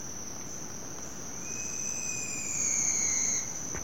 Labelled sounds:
Sharpbill (Oxyruncus cristatus)
- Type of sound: song
- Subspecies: frater
- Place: San Ramón, Provincia de Alajuela, Costa Rica
- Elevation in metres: 1100
- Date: 2017-09-17 11:00